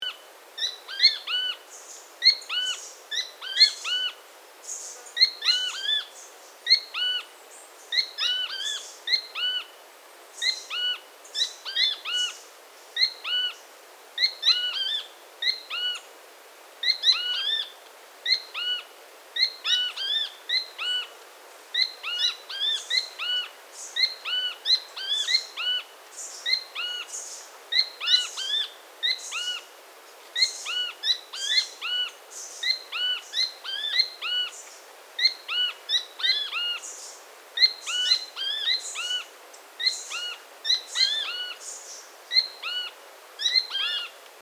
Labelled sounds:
Stripe-breasted Spinetail (Synallaxis cinnamomea)
- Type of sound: song
- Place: RNA Hormiguero de Torcoroma, Ocaña, Norte de Santander, Colombia
- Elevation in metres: 1600
- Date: 2008-08-03 10:30